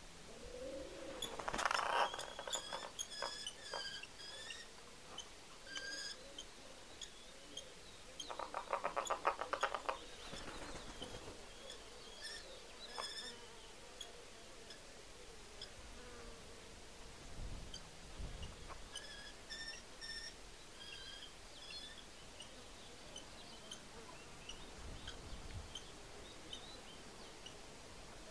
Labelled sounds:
Common Kestrel (Falco tinnunculus)
- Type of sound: call